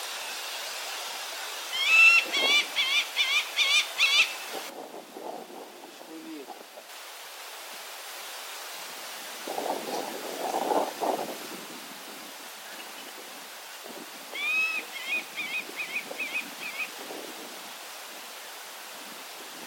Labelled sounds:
White-tailed Hawk (Geranoaetus albicaudatus)
- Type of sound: flight call
- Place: Cruzeiro do Oeste, Cruzeiro do Oeste, Paraná, Brazil
- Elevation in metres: 460
- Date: 2019-07-14 11:30